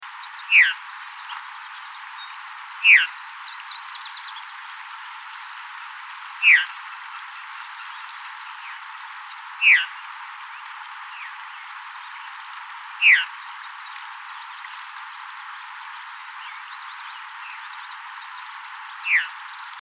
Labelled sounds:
Veery (Catharus fuscescens)
- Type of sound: call
- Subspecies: salicicola
- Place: Meadow Creek Reservoir, Jackson Co., Colorado, United States
- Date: 2007-06-25 19:50